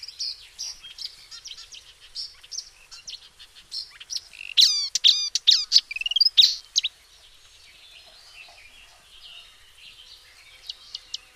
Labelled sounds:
Marsh Warbler (Acrocephalus palustris)
- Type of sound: song